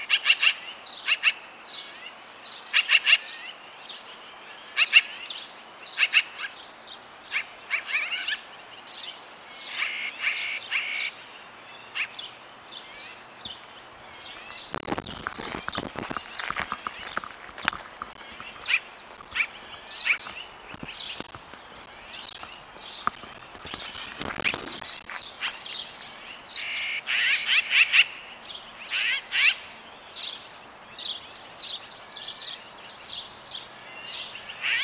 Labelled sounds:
Black-billed Magpie (Pica hudsonia)